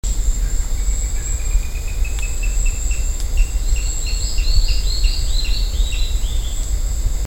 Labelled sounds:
Yellow-billed Jacamar (Galbula albirostris)
- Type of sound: song
- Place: Bakhuys mountains, Suriname
- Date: 2005-11-28
- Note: at lek